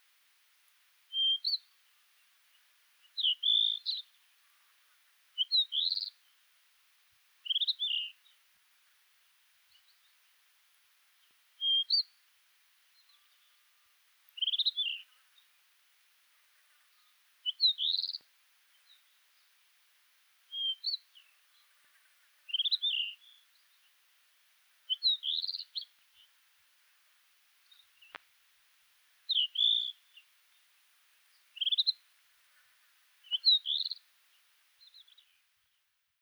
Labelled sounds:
Rufous-tailed Scrub Robin (Cercotrichas galactotes)
- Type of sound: song